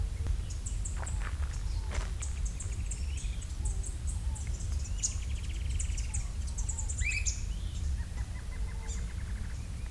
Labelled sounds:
Guira Tanager (Hemithraupis guira)
- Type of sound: call, song
- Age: adult
- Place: Hidrolândia, Mata do bacuri - Goiás, Brazil
- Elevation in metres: 750
- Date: 2023-06-18 6:56
- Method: in the hand